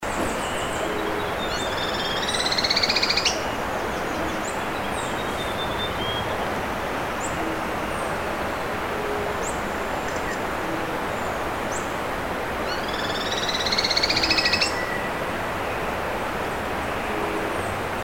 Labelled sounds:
White-throated Spadebill (Platyrinchus mystaceus)
- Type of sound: song
- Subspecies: albogularis
- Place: Imbabura: Hda La Florida, Ecuador
- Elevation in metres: 1880
- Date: 2016-11-20 05:50